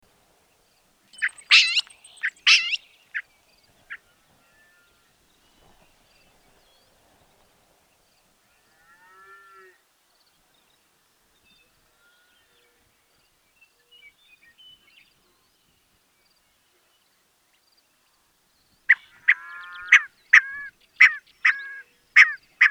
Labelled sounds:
Scaled Quail (Callipepla squamata)
- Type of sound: call, song
- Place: Picture Canyon, Baca Co., Colorado, United States
- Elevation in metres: 1300
- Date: 2014-05-22 06:50
- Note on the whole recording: natural vocalization; calls and song from the same bird as in XC188771, given while perched on top of a cholla. The last few calls in the cut given in flight